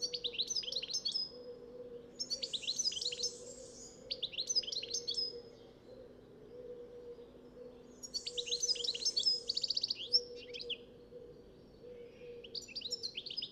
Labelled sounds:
European Goldfinch (Carduelis carduelis)
- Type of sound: song